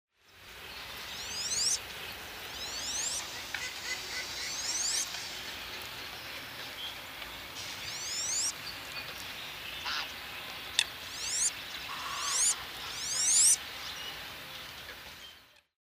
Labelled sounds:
Wood Duck (Aix sponsa)
- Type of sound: call
- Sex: male
- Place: Lindo Lake, Lakeside, San Diego County, California, United States
- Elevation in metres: 120
- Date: 2018-01-26 07:30